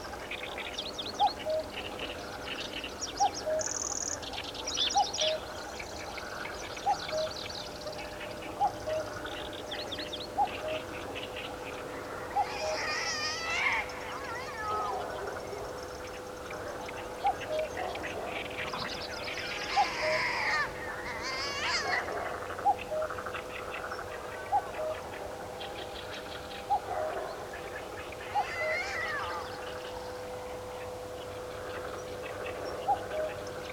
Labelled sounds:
Pallas's Grasshopper Warbler (Helopsaltes certhiola)
- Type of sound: song